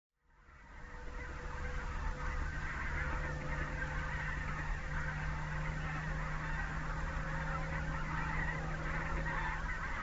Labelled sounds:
Greater White-fronted Goose (Anser albifrons)
- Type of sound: call
- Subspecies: albifrons
- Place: Gülpe, Brandenburg, Germany
- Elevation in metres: 24
- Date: 2009-01-14 16:30
- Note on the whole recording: Arriving of a great flock at sleeping water, with wing rushing audible while going down (low volume level at the beginning!)